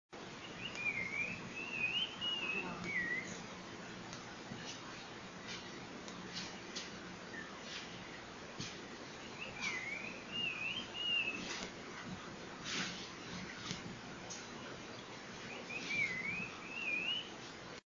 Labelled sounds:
Rufous-browed Peppershrike (Cyclarhis gujanensis)
- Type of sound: song
- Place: Quebrada Shambo, Zona Reservada Laquipampa, Ferrenafe, Lambayeque, Peru
- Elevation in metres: 1400